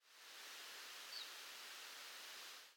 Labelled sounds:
Ortolan Bunting (Emberiza hortulana)
- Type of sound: nocturnal flight call
- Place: Arrondissement d'Oloron-Sainte-Marie (near Larrau), Pyrénées-Atlantiques, Nouvelle-Aquitaine, France
- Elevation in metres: 1300
- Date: 2021-08-29 05:05
- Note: "Tslew"